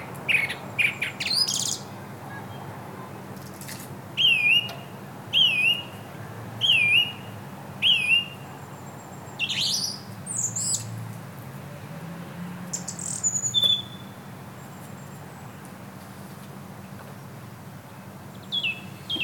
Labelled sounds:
Song Thrush (Turdus philomelos)
- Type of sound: song